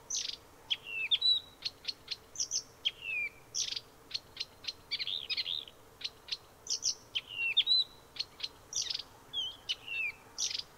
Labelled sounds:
Blyth's Reed Warbler (Acrocephalus dumetorum)